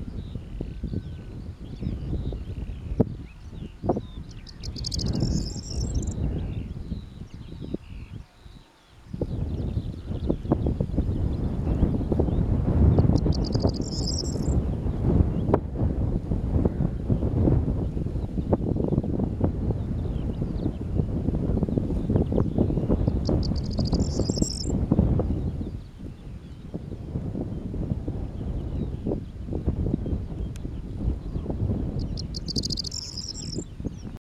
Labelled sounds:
Corn Bunting (Emberiza calandra)
- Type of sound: song